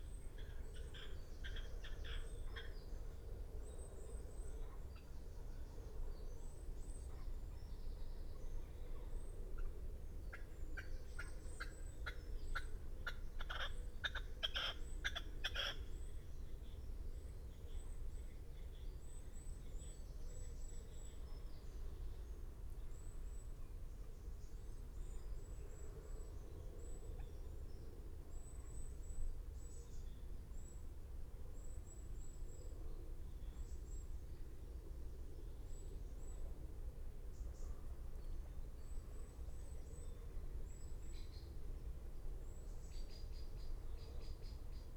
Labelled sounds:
Red-legged Partridge (Alectoris rufa)
- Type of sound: call
- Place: Borough of Harrogate (near Brearton), North Yorkshire, England, United Kingdom
- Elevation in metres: 80
- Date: 2016-09-15 06:52